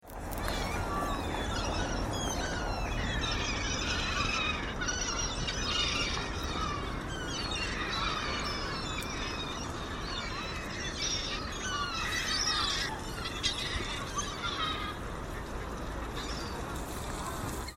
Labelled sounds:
Yellow-legged Gull (Larus michahellis)
- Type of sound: call
- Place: Estuário do Âncora, Caminha, Viana do Castelo, Portugal
- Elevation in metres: 0
- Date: 2021-12-27 16:01